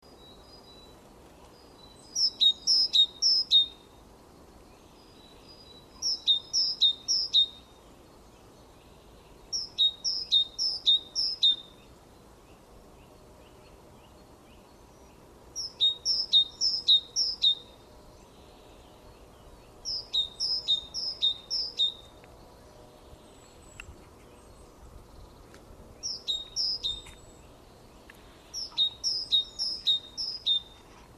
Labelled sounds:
Great Tit (Parus major)
- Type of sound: song
- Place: Heiligenberg (Heidelberg), Karlsruhe, Baden-Württemberg, Germany
- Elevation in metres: 440
- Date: 2019-02-18 10:06